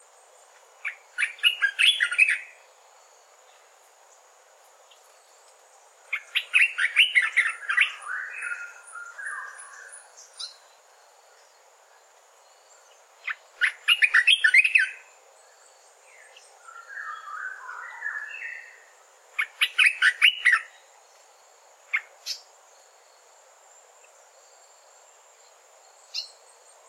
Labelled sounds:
Olive-winged Bulbul (Pycnonotus plumosus)
- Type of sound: song
- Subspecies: plumosus
- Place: Singapore
- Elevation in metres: 110
- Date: 2013-12-31 12:00